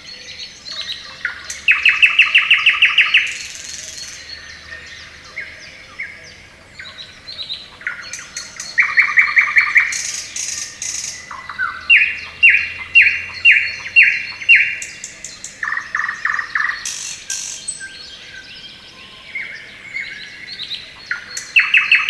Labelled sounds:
Thrush Nightingale (Luscinia luscinia)
- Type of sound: song